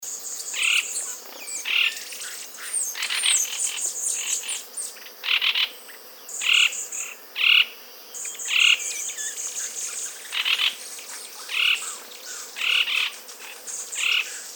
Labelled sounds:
Blue Vanga (Cyanolanius madagascarinus)
- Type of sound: call
- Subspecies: madagascarinus
- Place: Mananara Lodge, Anjozorobe, Madagascar
- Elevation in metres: 1300
- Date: 2010-11-25 09:37
- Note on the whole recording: A pair responding to playback